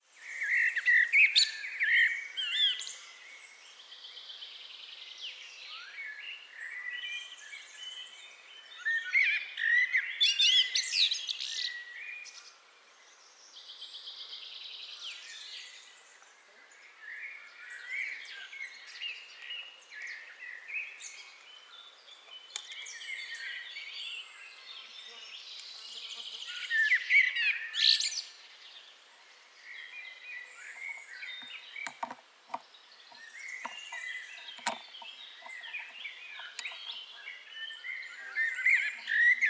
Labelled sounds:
Common Blackbird (Turdus merula)
- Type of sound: song
- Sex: male
- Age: adult
- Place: Dalków, park, Gmina Gaworzyce (near Dalków), Powiat polkowicki, Dolnośląskie, Poland
- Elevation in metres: 140
- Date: 2023-06-25 13:00
- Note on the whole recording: sitting on a fallen tree 1m above ground